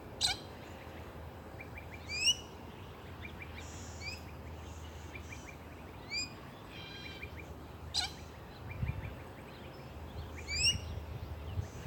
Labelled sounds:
Galah (Eolophus roseicapilla)
- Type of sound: alarm call